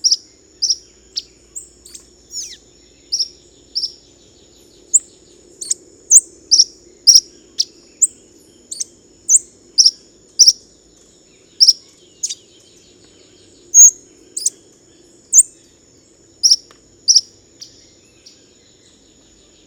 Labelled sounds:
Scaly-breasted Hummingbird (Phaeochroa cuvierii)
- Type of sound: song